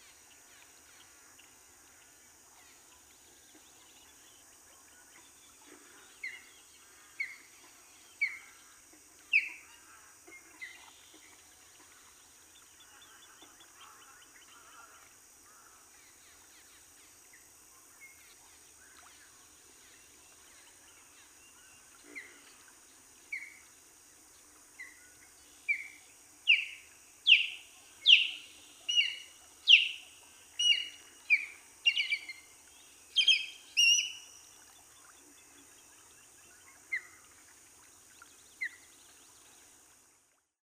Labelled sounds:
Western Osprey (Pandion haliaetus)
- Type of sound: call